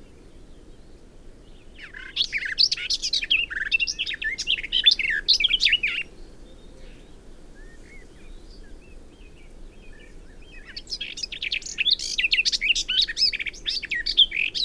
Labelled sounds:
Garden Warbler (Sylvia borin)
- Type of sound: song